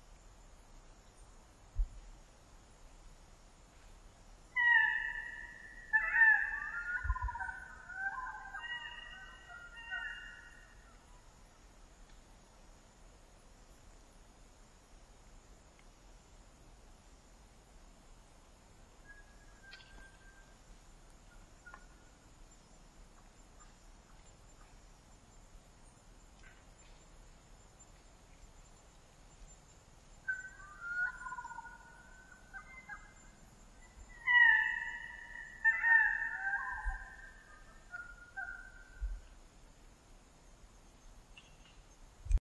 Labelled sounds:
Forsten's Megapode (Megapodius forsteni)
- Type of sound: Song